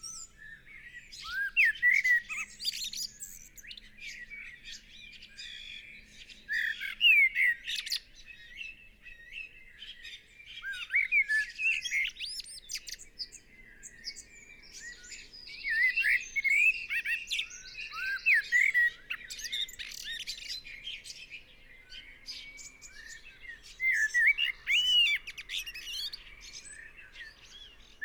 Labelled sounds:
Common Blackbird (Turdus merula)
- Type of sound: song